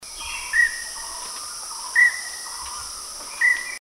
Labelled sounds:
Blue-eared Barbet (Psilopogon duvaucelii)
- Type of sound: Secondary Call, call
- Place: Kaeng Krachan National Park, Panoenthung Campsite, Km 30-32, Phetchaburi, Thailand
- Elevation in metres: 925
- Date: 2012-01-25
- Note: Phillip Round corrected this noting that this is the secondary call or song